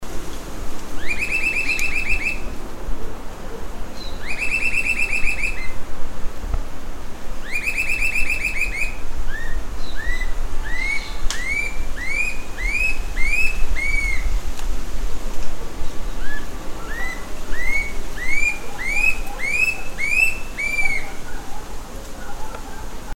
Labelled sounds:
Grey-hooded Attila (Attila rufus)
- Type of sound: call, song
- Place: Parque Jardim Herculano, São Paulo, Brazil
- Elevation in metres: 750
- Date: 2010-09-10 07:30
- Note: FNJV 30146